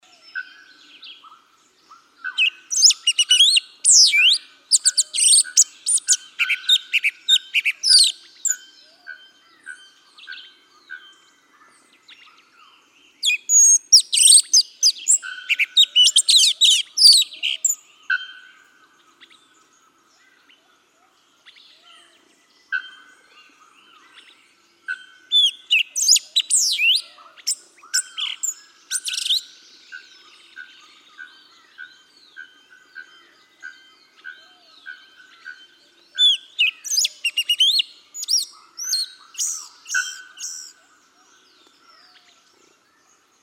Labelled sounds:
Yellow-legged Thrush (Turdus flavipes)
- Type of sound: song
- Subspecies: flavipes
- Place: Serra do Mar State Park. Santa Virgínia, Brazil
- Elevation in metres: 900
- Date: 2001-10-26 07:15
- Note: Rio Ipiranga trail. Montane forest. Male, in canopy of 15m high tree